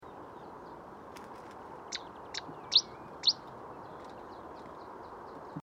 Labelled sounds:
Cetti's Warbler (Cettia cetti)
- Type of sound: call
- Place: London Borough of Havering (near Rainham), Greater London, England, United Kingdom
- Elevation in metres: 0
- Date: 2016-04-17 09:00